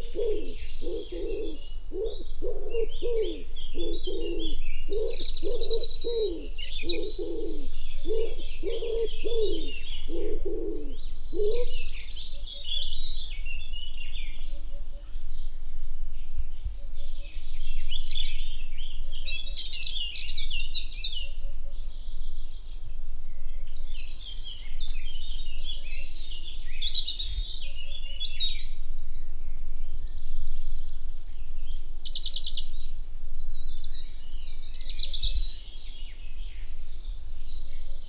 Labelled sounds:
Common Wood Pigeon (Columba palumbus)
- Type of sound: song